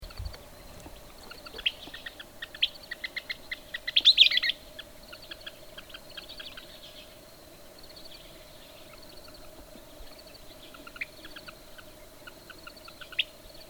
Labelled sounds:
Western Kingbird (Tyrannus verticalis)
- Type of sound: song
- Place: Bosque Birdwatchers RV Park, Socorro county, NM, United States
- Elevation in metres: 1400
- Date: 2017-06-03 04:54
- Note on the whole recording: These birds were in mesquite and saltbush desert scrub with a few small cottonwood trees mixed in. They began singing when the first gray light was on the horizon. There were at least half a dozen singing, but this recording focuses on only one except near the end when two can clearly be heard